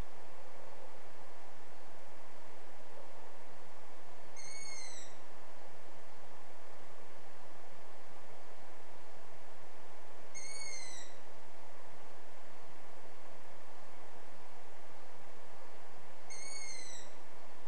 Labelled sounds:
Long-eared Owl (Asio otus)
- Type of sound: begging call